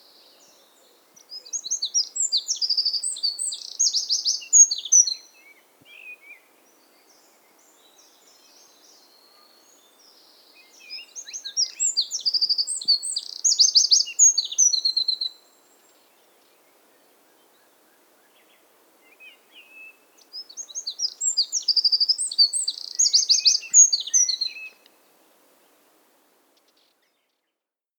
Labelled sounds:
Eurasian Wren (Troglodytes troglodytes)
- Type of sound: song
- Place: Son Real (Mallorca), Spain
- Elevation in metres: 10
- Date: 2018-04-06 08:30